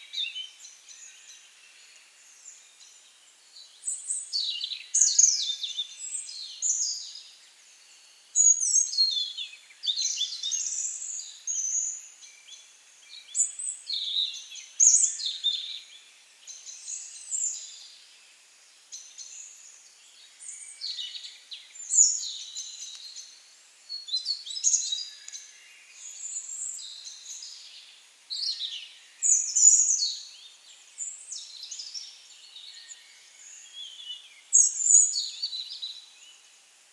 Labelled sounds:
European Robin (Erithacus rubecula)
- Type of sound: song